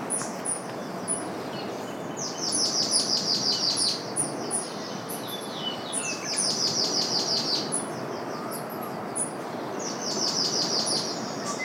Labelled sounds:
Rifleman (Acanthisitta chloris)